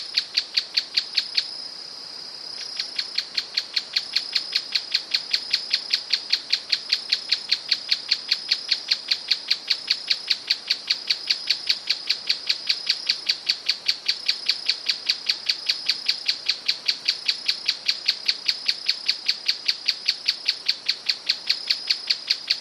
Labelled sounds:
Mouse-colored Tapaculo (Scytalopus speluncae)
- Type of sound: song